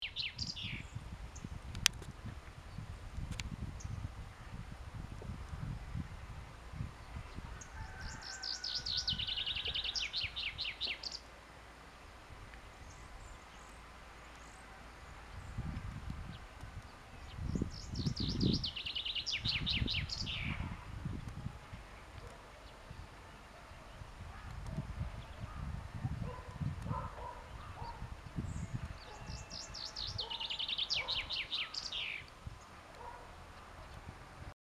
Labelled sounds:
Common Chaffinch (Fringilla coelebs)
- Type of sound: song
- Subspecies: coelebs
- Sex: male
- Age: adult
- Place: Toky, Pidvolochys'kyi district, Ternopil's'ka oblast, Ukraine
- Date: 2021-03-29 17:41